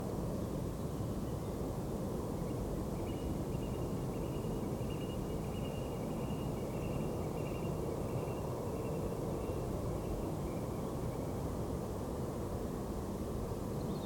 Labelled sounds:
Eurasian Stone-curlew (Burhinus oedicnemus)
- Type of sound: flight call, nocturnal flight call
- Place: Chesterton, Cambridge, United Kingdom
- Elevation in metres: 10
- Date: 2020-04-10 02:44
- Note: Very echoey recording suggesting the bird was quite low and sound bouncing off buildings